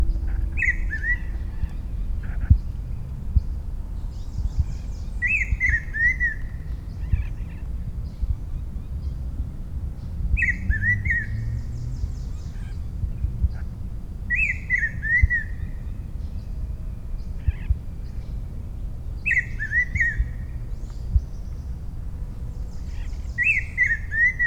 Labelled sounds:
Black-throated Grosbeak (Saltator fuliginosus)
- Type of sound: song
- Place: Antônio Dias, Minas Gerais, Brazil
- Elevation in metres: 400
- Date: 2016-07-30 10:00